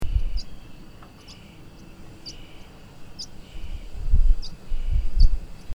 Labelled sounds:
European Rock Pipit (Anthus petrosus)
- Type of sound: call
- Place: Pier (near Virkie), Shetland Islands, Scotland, United Kingdom
- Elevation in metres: 0
- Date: 2020-05-28 14:30